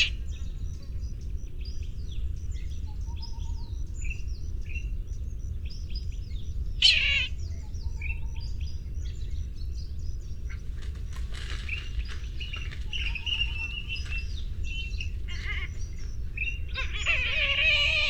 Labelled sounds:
Brahminy Kite (Haliastur indus)
- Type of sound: flight call